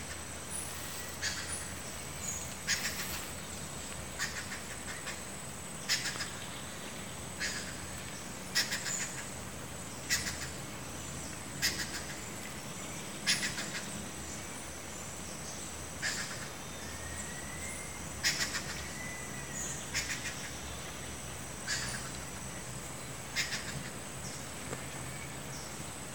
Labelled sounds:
Band-backed Wren (Campylorhynchus zonatus)
- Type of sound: call, song
- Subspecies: brevirostris
- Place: San Francisco, Antioquia (Reserva Río Claro), Colombia
- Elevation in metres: 320
- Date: 2018-05-05 14:40